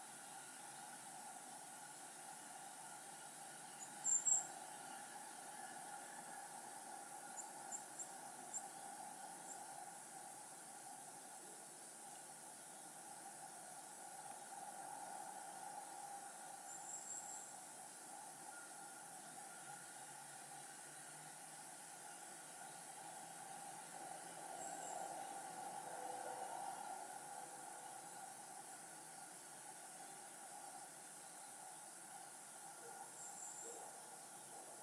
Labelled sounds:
Goldcrest (Regulus regulus)
- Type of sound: call